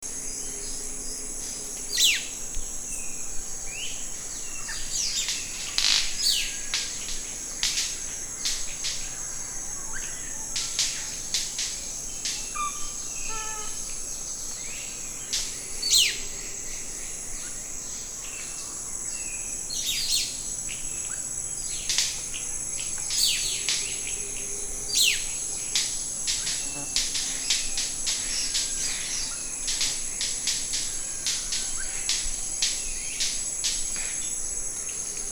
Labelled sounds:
Orange-collared Manakin (Manacus aurantiacus)
- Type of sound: song
- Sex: male
- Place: Barrigones, Provincia de Puntarenas, Costa Rica
- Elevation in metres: 40
- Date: 2016-01-08 08:00
- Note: Several males at lek